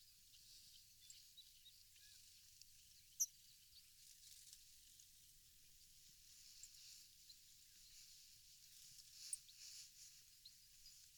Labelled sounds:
Savannah Sparrow (Passerculus sandwichensis)
- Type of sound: call
- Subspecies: atratus
- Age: adult
- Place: Paredones, Ahome, Sinaloa, Mexico
- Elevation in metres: 0
- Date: 2020-07-06 07:30